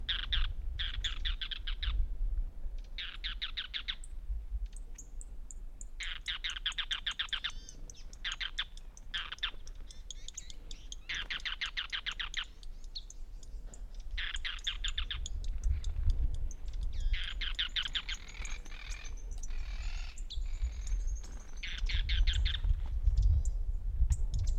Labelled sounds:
Chotoy Spinetail (Schoeniophylax phryganophilus)
- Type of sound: call
- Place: Estancia Perforacion, Santa Cruz dept., Bolivia
- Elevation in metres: 480
- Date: 2021-06-29 10:13